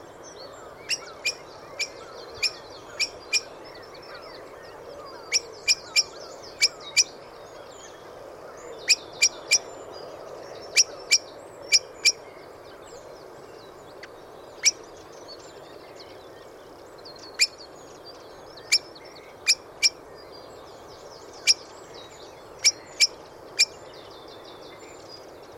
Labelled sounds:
Common Blackbird (Turdus merula)
- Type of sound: alarm call
- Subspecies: merula
- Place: Lower Moors, St Mary's, Isles of Scilly, England, United Kingdom
- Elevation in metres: 2
- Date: 2013-04-06 06:27